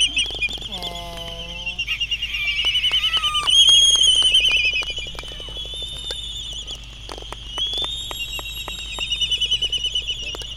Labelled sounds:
Laysan Albatross (Phoebastria immutabilis)